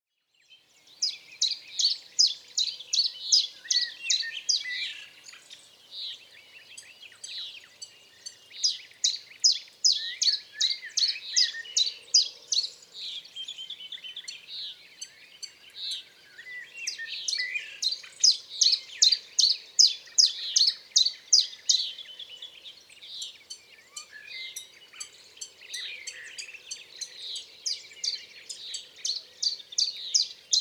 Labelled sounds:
Common Chiffchaff (Phylloscopus collybita)
- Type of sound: song
- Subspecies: menzbieri
- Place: Darkesh, Maneh Va Samalqan, North Khorasan Province, Iran
- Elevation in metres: 1400
- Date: 2022-04-30 05:45